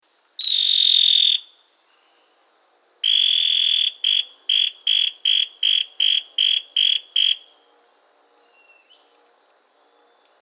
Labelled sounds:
Scale-crested Pygmy Tyrant (Lophotriccus pileatus)
- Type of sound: call
- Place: Afluente, San Martin, Peru
- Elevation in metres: 1400
- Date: 2010-01-02 11:30